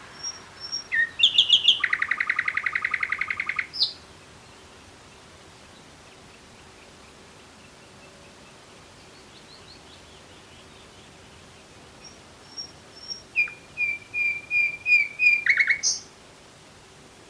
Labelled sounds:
Thrush Nightingale (Luscinia luscinia)
- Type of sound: song